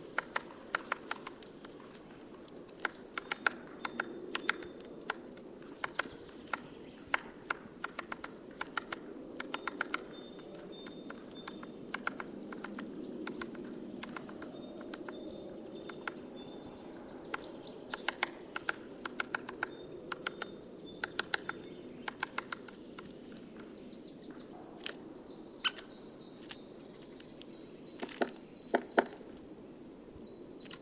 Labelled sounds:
White-backed Woodpecker (Dendrocopos leucotos)
- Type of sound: feeding